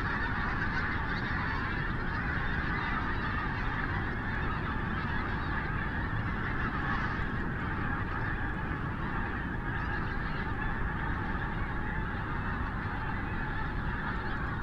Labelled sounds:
Pink-footed Goose (Anser brachyrhynchus)